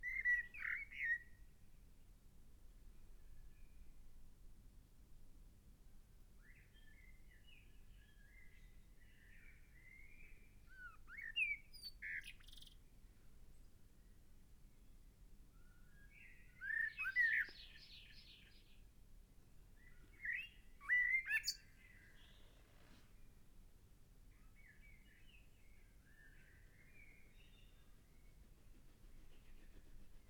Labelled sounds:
Common Blackbird (Turdus merula)
- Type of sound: song
- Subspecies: merula
- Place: Ryedale District (near Helperthorpe), North Yorkshire, England, United Kingdom
- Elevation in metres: 80
- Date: 2018-04-09 04:18